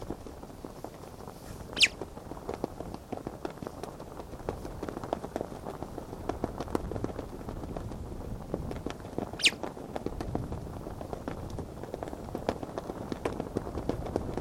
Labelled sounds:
Alpine Chough (Pyrrhocorax graculus)
- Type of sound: song
- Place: Kyanjin Gompa, Langtang, Nepal
- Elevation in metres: 4985
- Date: 2017-05-05 12:30
- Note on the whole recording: This was recorded at the summit of Tsergo Ri. You can hear the Tibetan prayer flags waving in the wind